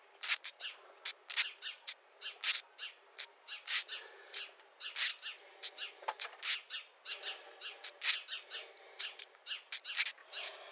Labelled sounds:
House Sparrow (Passer domesticus)
- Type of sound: alarm call, begging call
- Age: nestling
- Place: Ervedal, Avis, Portalegre, Portugal
- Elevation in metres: 200
- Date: 2022-06-22 21:00
- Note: Nest inside a Red-rumped Swallow. The nest was built this year, but the Sparrows stole it from the Swallows. Calls coming from inside the nest. The parents can be heard calling at the back. Editing: High-pass filter, some amplification. Recorder: Olympus LS-12 Microphone: Recorder internal